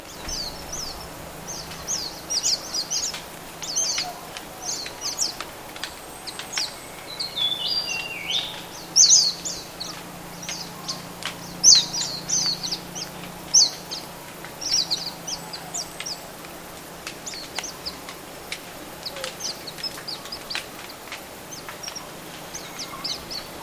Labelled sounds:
Hume's White-eye (Zosterops auriventer)
- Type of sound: call
- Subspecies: tahanensis
- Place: Fraser's Hill, Pahang, Malaysia
- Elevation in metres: 1200
- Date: 2013-09-12 10:30